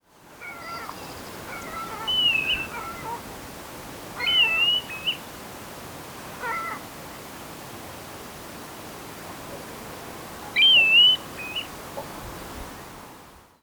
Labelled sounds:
Grey Plover (Pluvialis squatarola)
- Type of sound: flight call
- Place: Ponte de acesso Praia do Barril, Tavira, Faro, Portugal
- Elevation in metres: 0
- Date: 2021-09-29 19:10
- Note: Recorder: Zoom H1n Windscreen: Zoom WSU-1 Editing: Audacity (High-pass filter 500Hz/6dB, sound normalized to -3dB)